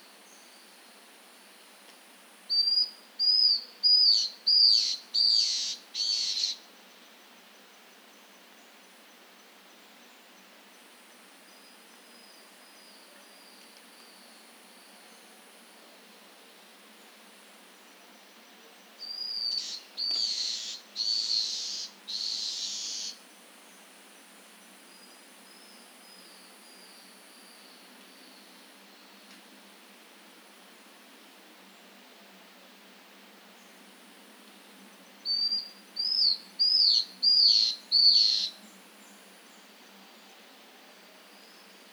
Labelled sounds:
Scaled Antbird (Drymophila squamata)